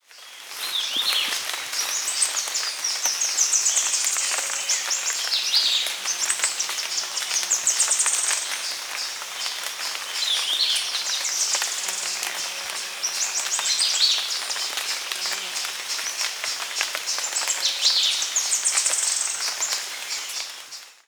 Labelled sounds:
Ash-winged Antwren (Euchrepomis spodioptila)
- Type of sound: song
- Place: Roura, Montagne des Chevaux, French Guiana
- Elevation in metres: 110
- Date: 2020-01-01 08:30